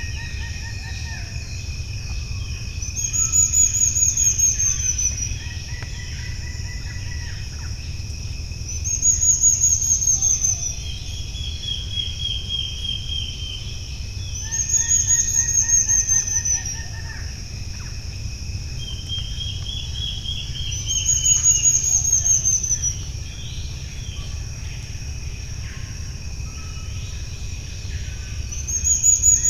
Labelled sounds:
Rio Madeira Stipplethroat (Epinecrophylla amazonica)
- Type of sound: song